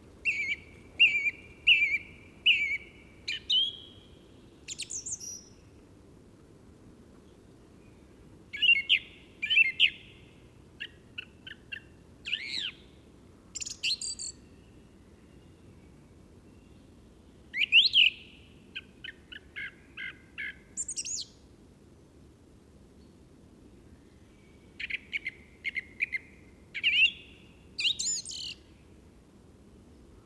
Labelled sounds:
Song Thrush (Turdus philomelos)
- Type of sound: song